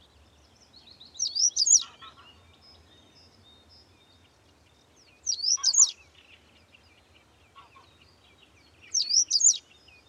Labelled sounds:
Citrine Wagtail (Motacilla citreola)
- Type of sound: song